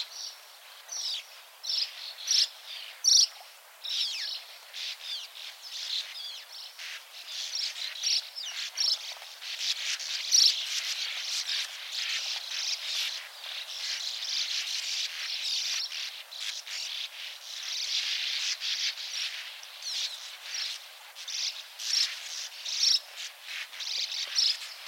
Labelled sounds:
Sand Martin (Riparia riparia)
- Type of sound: flight call